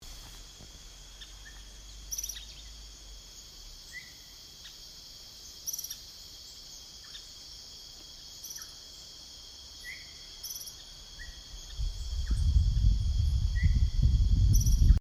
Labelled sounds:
Common Tody-Flycatcher (Todirostrum cinereum)
- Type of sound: call
- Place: Arenal Observatory Lodge, Fortuna, Costa Rica
- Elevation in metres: 750
- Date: 2016-07-26 17:30
- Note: Both adults of a pair calling while foraging and feeding 2 dependent young. All birds in a small tree about 5-10ft above me